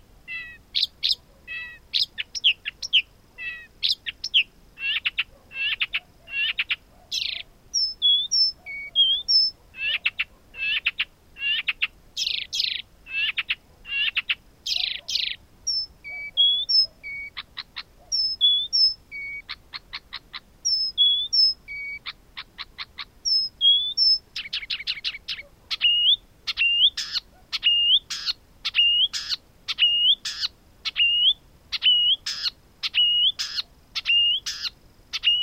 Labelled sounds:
Blyth's Reed Warbler (Acrocephalus dumetorum)
- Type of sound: song